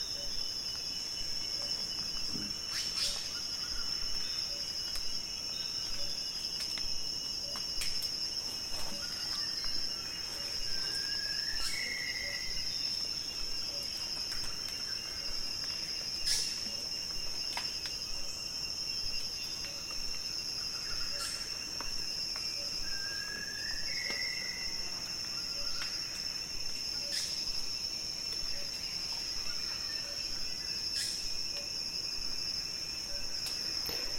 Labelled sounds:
Eastern Bearded Greenbul (Criniger chloronotus)
- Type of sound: song